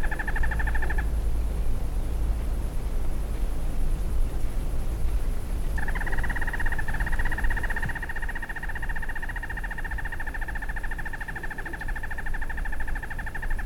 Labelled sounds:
Ash-colored Tapaculo (Myornis senilis)